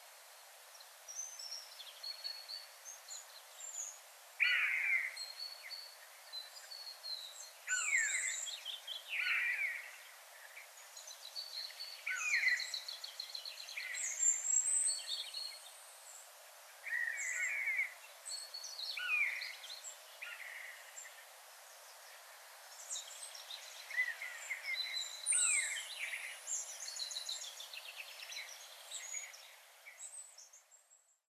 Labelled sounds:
Common Buzzard (Buteo buteo)
- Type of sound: call